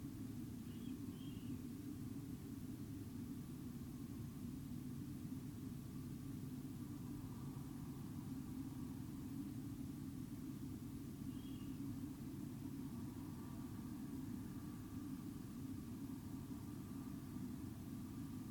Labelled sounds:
Water Rail (Rallus aquaticus)
- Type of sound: nocturnal flight call
- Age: adult
- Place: Ireland (near Waterford), Kilkenny, County Kilkenny, Ireland
- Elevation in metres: 40
- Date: 2020-05-29 00:02